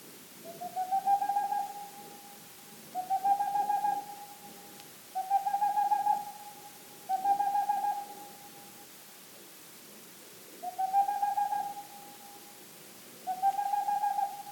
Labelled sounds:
Boreal Owl (Aegolius funereus)
- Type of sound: song